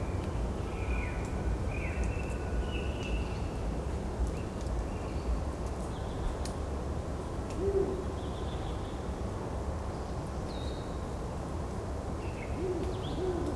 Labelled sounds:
Ural Owl (Strix uralensis)